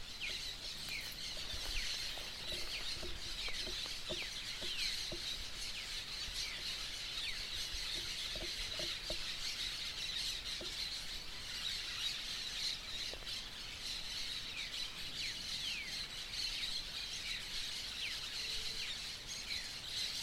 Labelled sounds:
Streaked Saltator (Saltator striatipectus)
- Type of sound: song